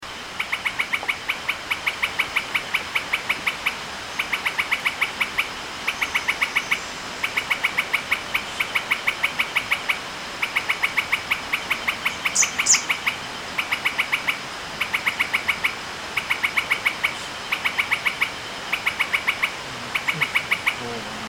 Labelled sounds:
White-crowned Tapaculo (Scytalopus atratus)
- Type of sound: song
- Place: Clarita Botero, Ibagué, Tolima, Colombia
- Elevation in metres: 1600
- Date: 2016-04-22 09:30